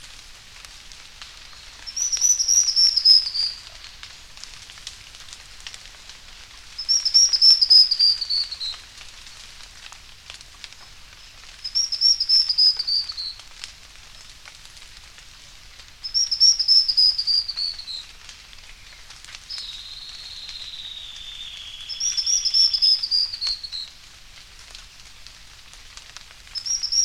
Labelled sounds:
Squamate Antbird (Myrmoderus squamosus)
- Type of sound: song
- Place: Itapoá - Volta Velha, Santa Catarina, Brazil
- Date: 2004-08-10 07:00
- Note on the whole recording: ID certainty 100%. (Archiv. tape 334 side A track 5 seq. A)